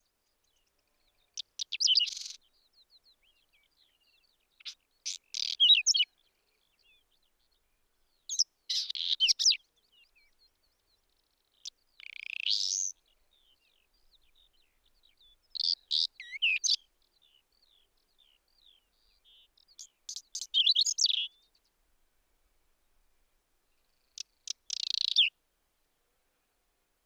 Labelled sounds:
Whinchat (Saxicola rubetra)
- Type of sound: imitation, song
- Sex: male
- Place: Levisham, North Yorkshire, England, United Kingdom
- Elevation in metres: 160
- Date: 1992-05-26 03:30